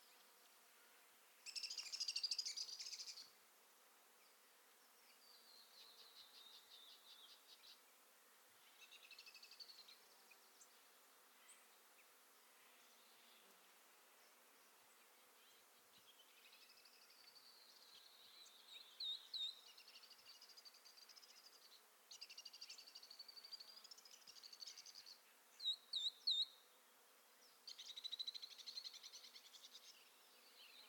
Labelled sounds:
White-throated Swift (Aeronautes saxatalis)
- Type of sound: call
- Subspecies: saxatalis
- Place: Bill Williams River NWR, Arizona, United States
- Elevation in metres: 150
- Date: 2019-04-21 06:30
- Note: Two birds split off from a flock of five; these calls appeared to be given while copulating